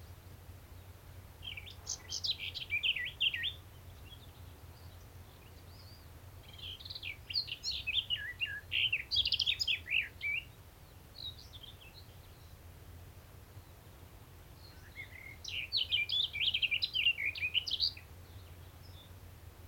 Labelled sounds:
Garden Warbler (Sylvia borin)
- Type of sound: song